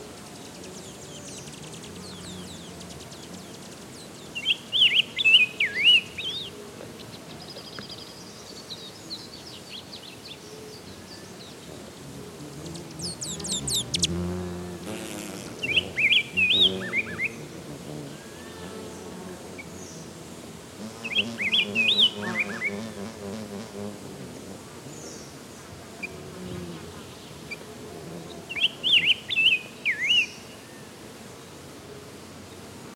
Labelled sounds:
Black-backed Grosbeak (Pheucticus aureoventris)
- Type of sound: song